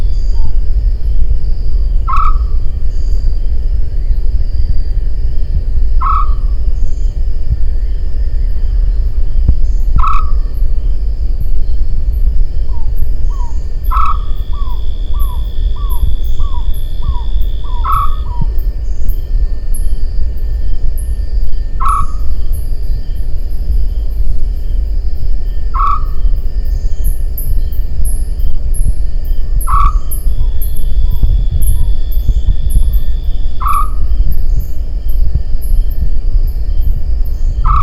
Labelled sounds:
African Scops Owl (Otus senegalensis)
- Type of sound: call
- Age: adult
- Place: Berg-en-Dal rest camp. Kruger National Park, Ehlanzeni District Municipality, Mpumalanga, South Africa
- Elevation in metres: 360
- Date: 2024-03-27 20:00